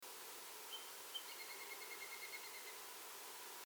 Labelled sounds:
Little Grebe (Tachybaptus ruficollis)
- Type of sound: nocturnal flight call
- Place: Otegem, Belgium
- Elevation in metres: 30
- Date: 2023-03-19 04:21